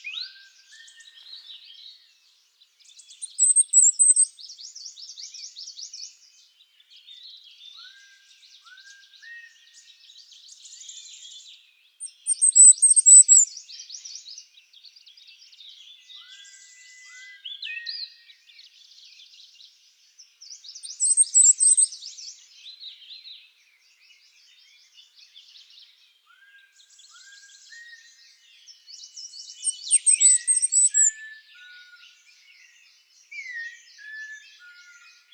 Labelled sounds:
Chestnut-crowned Warbler (Phylloscopus castaniceps)
- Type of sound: song